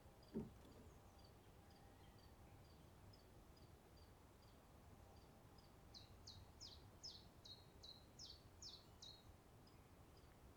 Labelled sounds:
Common Chiffchaff (Phylloscopus collybita)